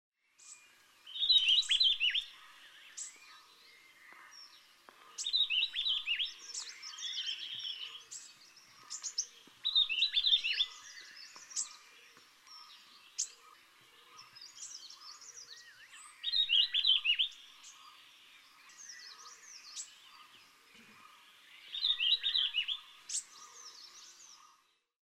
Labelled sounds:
Tawny-breasted Wren-Babbler (Spelaeornis longicaudatus)
- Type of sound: song
- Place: Shilong - Cherrapunjee rd, Meghalaya, India
- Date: 2018-03-28 06:15